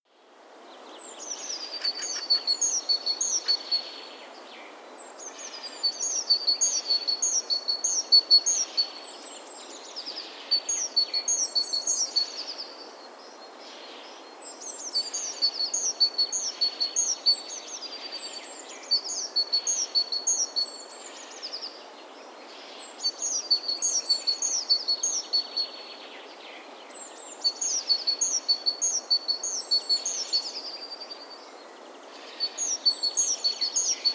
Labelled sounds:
Great Tit (Parus major)
- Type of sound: song
- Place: Ruotila, Kouvola, Kymenlaakso, Finland
- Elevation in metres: 40
- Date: 2017-05-13 03:10